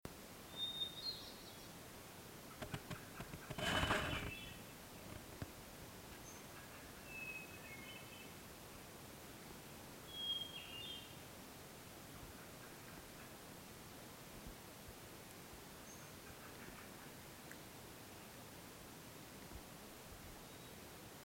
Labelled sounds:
Hermit Thrush (Catharus guttatus)
- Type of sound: song
- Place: Arizona (near Greer), Apache County, Arizona, United States
- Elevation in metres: 2800
- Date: 2016-06-25 07:30
- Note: Long distance away from singing bird. Early morning chorus from the campground. Pine woodland with grassy meadow openings